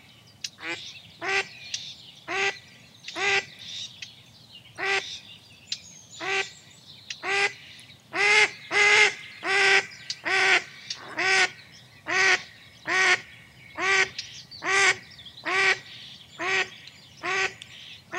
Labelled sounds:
Mallard (Anas platyrhynchos)